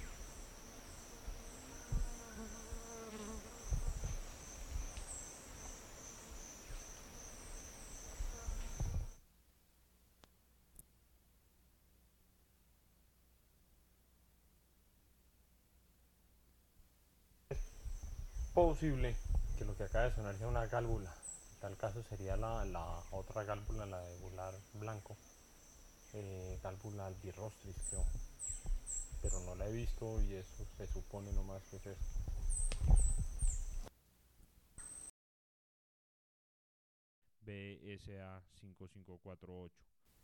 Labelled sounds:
Yellow-billed Jacamar (Galbula albirostris)